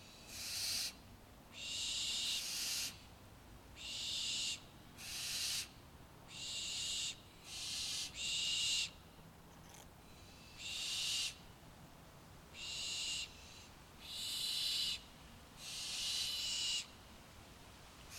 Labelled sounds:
Western Barn Owl (Tyto alba)
- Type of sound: begging call